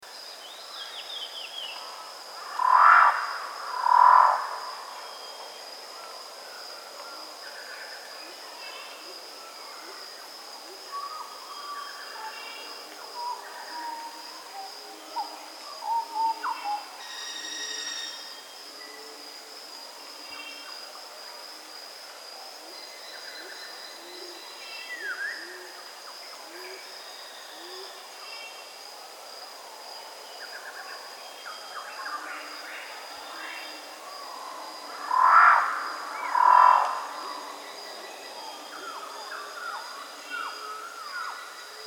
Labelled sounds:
Growling Riflebird (Ptiloris intercedens)
- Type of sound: song
- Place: Varirata National Park, National Capital District, Papua New Guinea
- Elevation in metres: 850
- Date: 2016-09-04 06:11